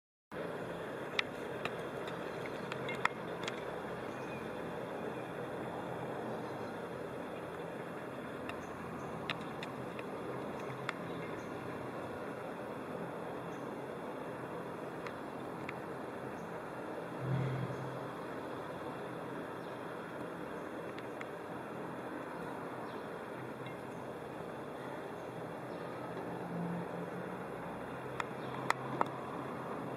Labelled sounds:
Crested Honey Buzzard (Pernis ptilorhynchus)
- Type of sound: call
- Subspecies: torquatus
- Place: Tanah Merah (near Singapore), Singapore
- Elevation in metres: 10
- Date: 2020-05-05 08:41